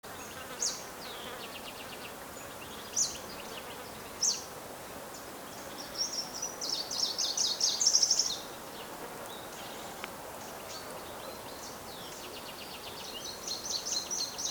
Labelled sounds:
Greenish Warbler (Phylloscopus trochiloides)
- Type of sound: call, song
- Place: Toysi, Batyrevskiy rayon, Chuvash Republic, Russian Federation
- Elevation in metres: 90
- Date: 2014-07-25 08:30